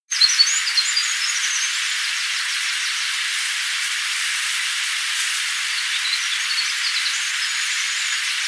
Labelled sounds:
Winter Wren (Troglodytes hiemalis)
- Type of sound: song
- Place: Florida Canyon, Santa Rita Mountains, Pima County, Arizona, United States
- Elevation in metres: 1400
- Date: 2015-03-13 09:00